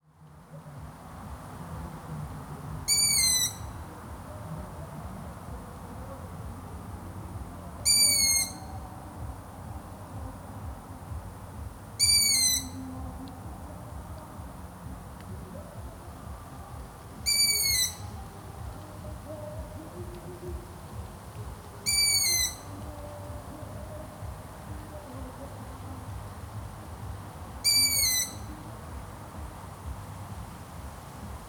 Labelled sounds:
Long-eared Owl (Asio otus)
- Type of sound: begging call
- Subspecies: otus
- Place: Odes'ka city council (near Odesa), Odessa Oblast, Ukraine
- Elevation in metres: 50
- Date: 2017-06-25 22:00
- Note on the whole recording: Begging calls of young (there were actually 2 birds but one was more vocal). There is the sound of a wedding party in the background. A rather strange experience as I left my bag on the ground and spent about half an hour searching for it in the dark, there were some people camping in there it turned out plus some large dogs wandering around, but they seemed okay. Whoever was camping in there kept the dogs under control